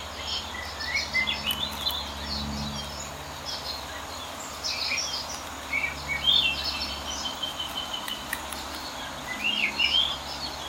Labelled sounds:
Swainson's Thrush (Catharus ustulatus)
- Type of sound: song
- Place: Hassayampa River Preserve, Wickenburg, Maricopa County, Arizona, United States
- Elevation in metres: 600
- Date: 2018-05-11 09:30